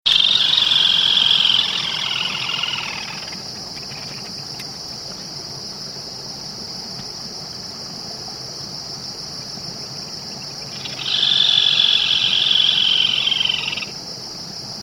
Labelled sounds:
Rufous-sided Crake (Laterallus melanophaius)
- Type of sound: song
- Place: Viçosa, Minas Gerais, Brazil
- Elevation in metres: 800
- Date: 2011-10-11 10:00